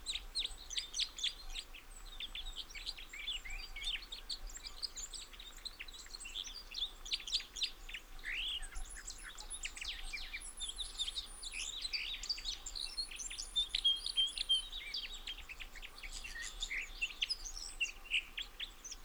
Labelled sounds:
Red Crossbill (Loxia curvirostra)